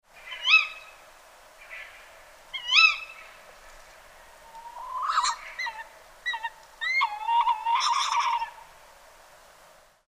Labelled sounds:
Tawny Owl (Strix aluco)
- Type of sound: alarm call
- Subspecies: aluco
- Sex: female
- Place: Gmina Bircza (near Bircza), przemyski, Województwo podkarpackie, Poland
- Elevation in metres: 280
- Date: 2017-03-11 19:10